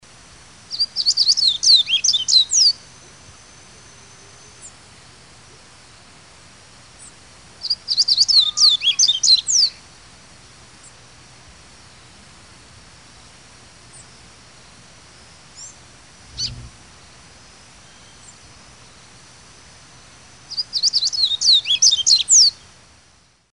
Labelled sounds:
Double-collared Seedeater (Sporophila caerulescens)
- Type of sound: call, song
- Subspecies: caerulescens
- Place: Sao Francisco Xavier, SP, Brazil
- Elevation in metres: 1200
- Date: 1998-02-23 10:30
- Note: Garden of Pousada Sal da Serra. Male singing on wire